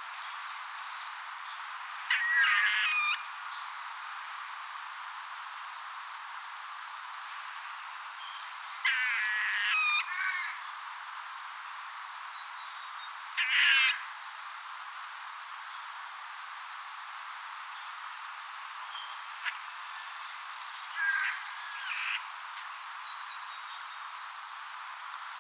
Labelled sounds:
Anna's Hummingbird (Calypte anna)
- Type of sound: song